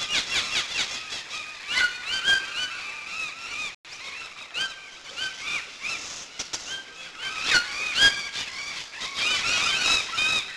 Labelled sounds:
White-throated Toucan (Ramphastos tucanus)